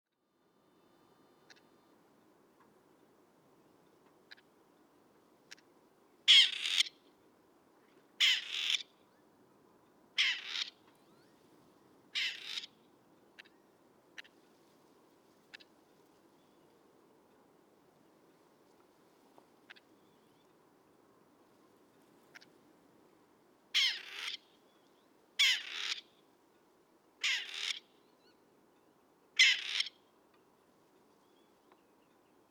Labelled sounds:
Grey Partridge (Perdix perdix)
- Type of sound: song
- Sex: male
- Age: adult
- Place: Ottenby, Mörbylånga Municipality, Kalmar län, Sweden
- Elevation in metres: 10
- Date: 2020-05-10 21:42